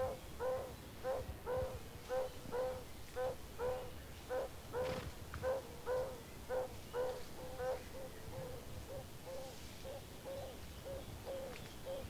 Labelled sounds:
Narina Trogon (Apaloderma narina)